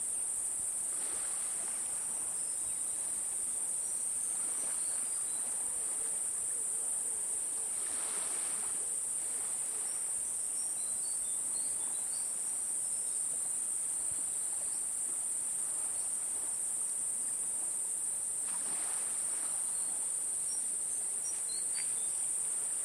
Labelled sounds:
Arafura Fantail (Rhipidura dryas)
- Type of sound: song
- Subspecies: elegantula
- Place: Nyata Island, off Romang, Maluku Barat Daya, Maluku, Indonesia
- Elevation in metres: 1
- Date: 2010-10-20 06:30